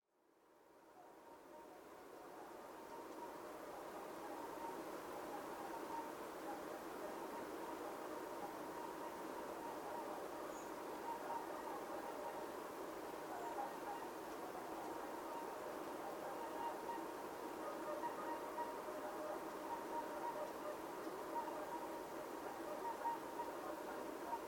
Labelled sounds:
Whooper Swan (Cygnus cygnus)
- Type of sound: call, flight call
- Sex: female, male
- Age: adult
- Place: Hällögern; Västerbotten, Sweden
- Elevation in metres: 0
- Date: 2021-09-28 04:00
- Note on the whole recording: Territorial dispute at night between two local adult pairs